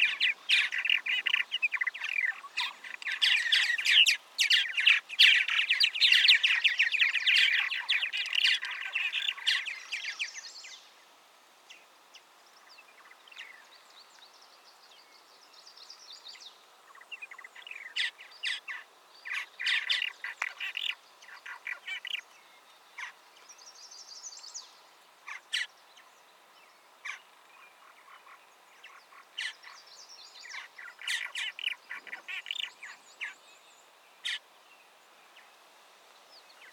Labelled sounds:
Purple Martin (Progne subis)